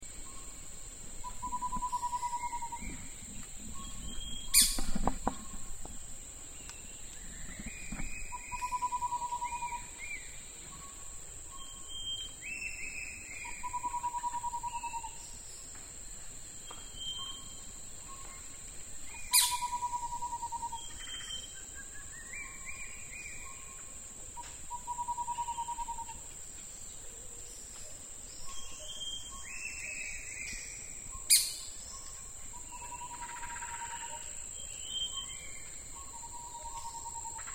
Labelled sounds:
Grey-hooded Babbler (Cyanoderma bicolor)
- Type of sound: call
- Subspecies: bicolor
- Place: Rainforest Discovery Centre, Sandakan, Sabah, Malaysia
- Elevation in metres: 50
- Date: 2016-01-29 10:00